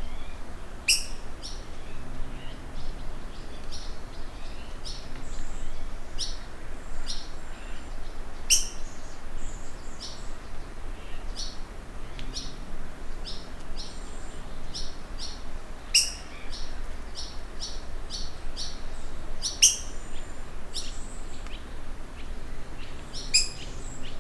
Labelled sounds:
Black-headed Grosbeak (Pheucticus melanocephalus)
- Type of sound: call